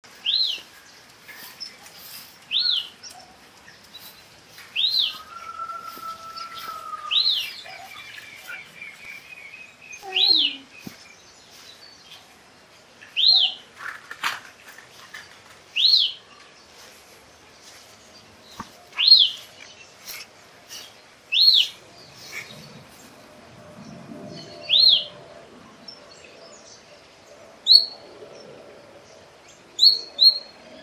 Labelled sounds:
Violaceous Euphonia (Euphonia violacea)
- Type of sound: song
- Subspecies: aurantiicollis
- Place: Reserva do Setor Sítio de Recreio Caraíbas-Goiânia, Goiás, Brazil
- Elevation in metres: 750
- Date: 2018-04-05 09:29